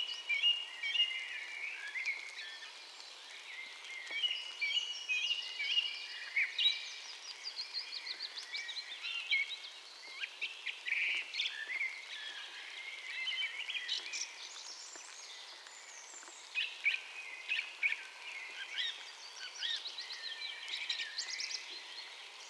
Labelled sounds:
Song Thrush (Turdus philomelos)
- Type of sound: song